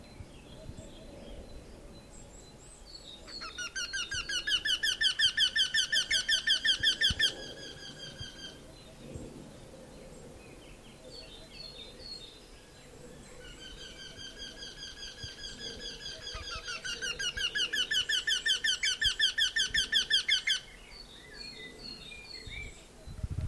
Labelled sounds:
Eurasian Wryneck (Jynx torquilla)
- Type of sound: duet, song
- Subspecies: torquilla
- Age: adult
- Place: Tardos, Tata District, Komárom-Esztergom, Hungary
- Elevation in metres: 300
- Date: 2021-04-26 10:00
- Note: Typical song. Two birds in breeding habitat. Presumably male and female, but uncertain as they are not sexually dimorphic plumage-wise and both sexes sing. One near, one far, in open country with scattered and lines of trees. Recording not edited in any way